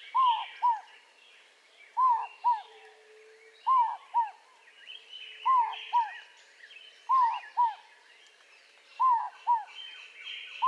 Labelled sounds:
Inca Dove (Columbina inca)
- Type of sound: song